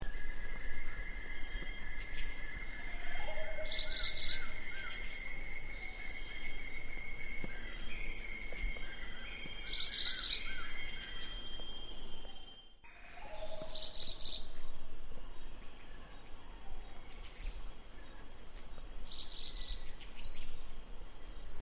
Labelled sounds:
Rufous-bellied Euphonia (Euphonia rufiventris)
- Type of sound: song
- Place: Cristalino Jungle Lodge, MT, Brazil
- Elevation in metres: 260
- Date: 2011-09-23 08:22
- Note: Break in the recording was for about 30 secs. Near the Rio Cristalino, along the Caja trail